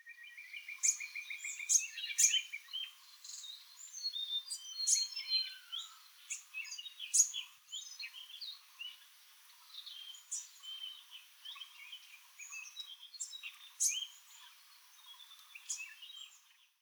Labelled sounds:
Black-throated Sunbird (Aethopyga saturata)
- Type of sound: call
- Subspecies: petersi
- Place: Muang Nan Highlands - Forest NW, Luang Prabang, Laos
- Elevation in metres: 1400
- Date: 2023-04-16 07:30